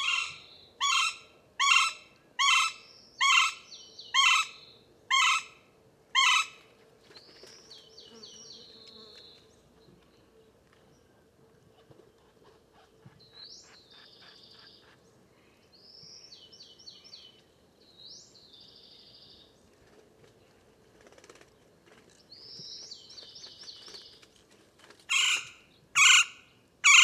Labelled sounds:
Gila Woodpecker (Melanerpes uropygialis)